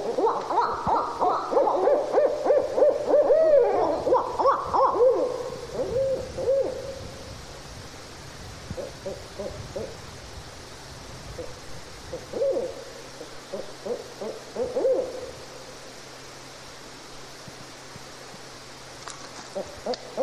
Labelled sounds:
Barred Owl (Strix varia)